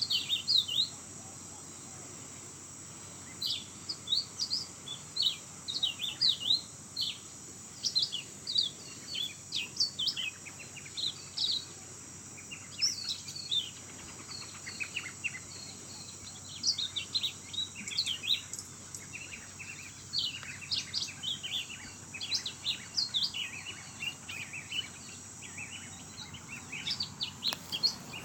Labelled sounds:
Lemon-bellied Flyrobin (Microeca flavigaster)
- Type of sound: song